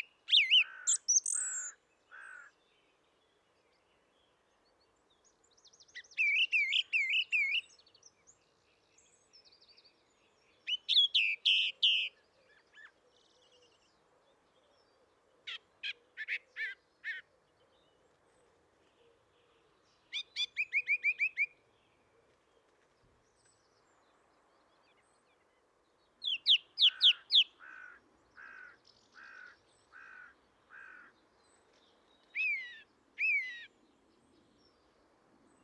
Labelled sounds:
Song Thrush (Turdus philomelos)